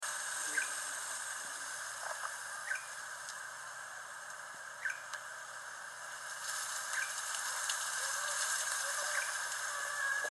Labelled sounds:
New Zealand Fernbird (Poodytes punctatus)
- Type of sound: call
- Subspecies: vealeae
- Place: Tiritiri Matangi Island, New Zealand
- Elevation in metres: 60
- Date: 2012-11-19 13:00
- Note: A bird calling from thick undergrowth